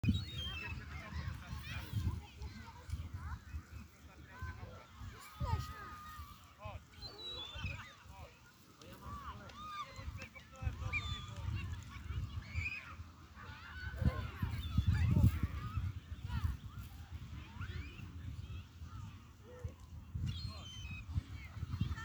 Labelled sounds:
European Herring Gull (Larus argentatus)
- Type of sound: alarm call, call
- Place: Gmina Władysławowo (near Władysławowo), Powiat pucki, Pomorskie, Poland
- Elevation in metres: 0
- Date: 2023-06-25 18:27